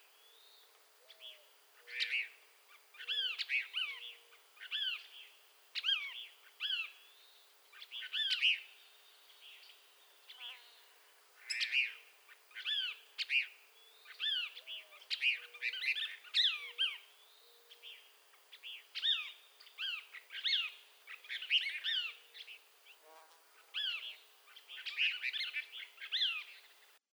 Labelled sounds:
Cassin's Kingbird (Tyrannus vociferans)